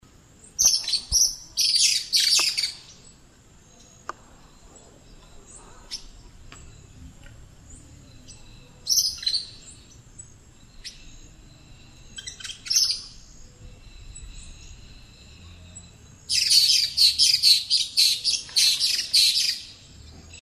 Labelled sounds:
Sulphury Flycatcher (Tyrannopsis sulphurea)
- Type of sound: duet, song
- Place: Fazenda Rancho Grande, Rondonia, Brazil
- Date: 2009-12-30 18:10
- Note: At the end Duet Song. After playback